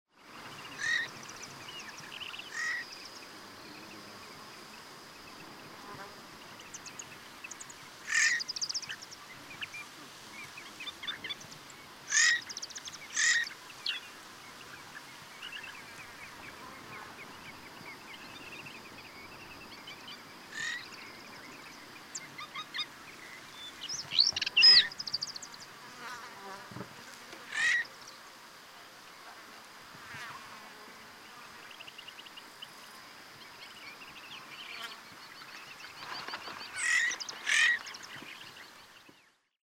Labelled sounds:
Marsh Widowbird (Euplectes hartlaubi)
- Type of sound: call
- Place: Plains north of Lumwana, North-Western province, Zambia
- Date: 2019-09-17 13:00